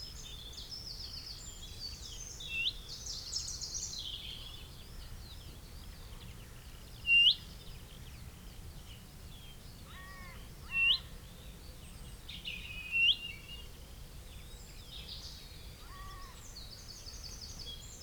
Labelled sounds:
Willow Warbler (Phylloscopus trochilus)
- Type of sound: call
- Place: Ryedale District (near West Lutton), North Yorkshire, England, United Kingdom
- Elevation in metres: 100
- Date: 2016-06-21 06:15